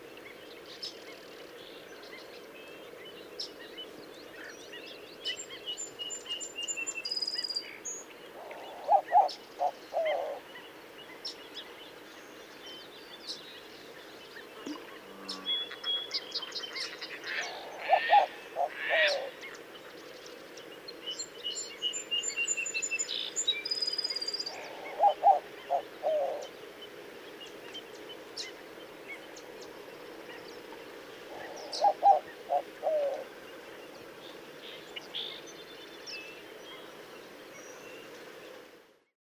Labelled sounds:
White-winged Dove (Zenaida asiatica)
- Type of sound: song